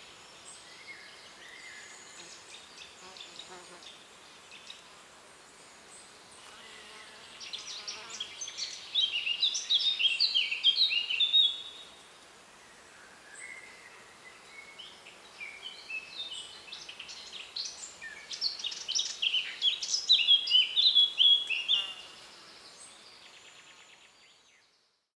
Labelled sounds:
Eurasian Blackcap (Sylvia atricapilla)
- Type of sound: song